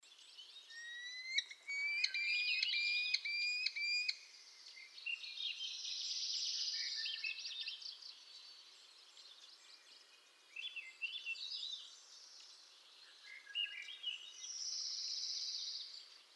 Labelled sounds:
Merlin (Falco columbarius)
- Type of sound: call
- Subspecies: suckleyi
- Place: Meziadin Lake Provincial Park, British Columbia, Canada
- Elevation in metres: 260
- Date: 2014-06-25 06:11
- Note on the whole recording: 8th recording of long series of a nesting pair; shorter calls certainly came from adults; calls that sounded like begging calls came from a bird that was not seen well but could fly and was adult sized (it is late June; could be fledged begging young); this recording: the "begging" calls are coming from a full-sized bird that flies well, perhaps a well-fledged young (it is late June)